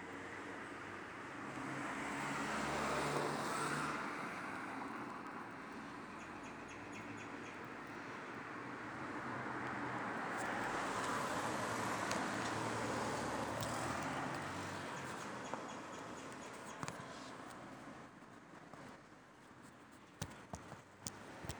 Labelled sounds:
Common Myna (Acridotheres tristis)
- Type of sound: song